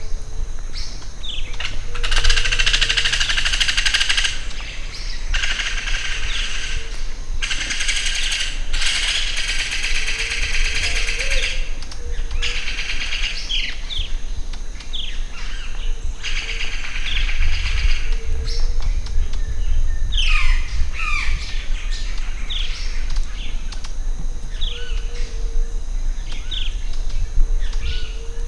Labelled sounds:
Ringed Kingfisher (Megaceryle torquata)
- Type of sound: call
- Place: Cristo Rey, Cayo District, Belize
- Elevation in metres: 110
- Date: 2023-04-23 07:01